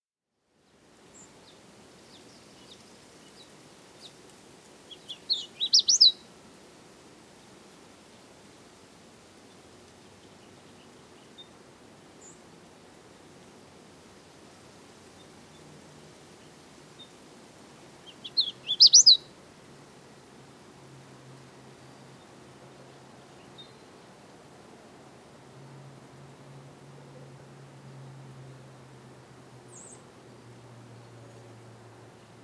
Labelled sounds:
Hooded Warbler (Setophaga citrina)
- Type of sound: song
- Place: Rio Salado Habitat Restoration Area (near Phoenix), Maricopa County, Arizona, United States
- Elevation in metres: 320
- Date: 2020-05-13 10:09